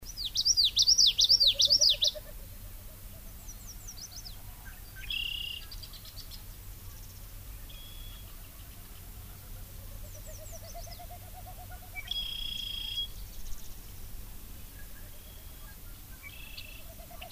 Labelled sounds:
Common Yellowthroat (Geothlypis trichas)
- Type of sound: song
- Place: Invermay No. 305 (near Sheho), Division No. 9, Saskatchewan, Canada
- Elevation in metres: 550
- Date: 2013-06-03 07:00
- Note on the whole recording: Uploaded by Ian Cruickshank